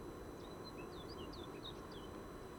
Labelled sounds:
Eurasian Blackcap (Sylvia atricapilla)
- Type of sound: nocturnal flight call
- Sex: male
- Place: Gap, Hautes-Alpes, Provence-Alpes-Côte d'Azur, France
- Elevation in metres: 750
- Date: 2020-04-22 03:30